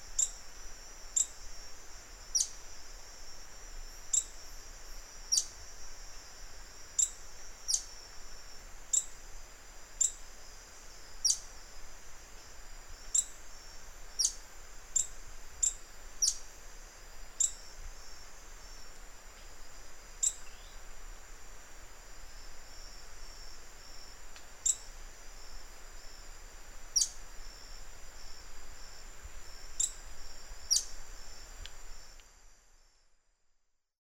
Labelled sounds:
Napo Sabrewing (Campylopterus villaviscensio)
- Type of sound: song